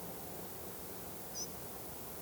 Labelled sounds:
Spotted Flycatcher (Muscicapa striata)
- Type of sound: nocturnal flight call
- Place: Amersfoort, Amersfoort, Utrecht, Netherlands
- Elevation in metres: 30
- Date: 2021-06-03 02:30
- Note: nocmig recording from suburban rooftop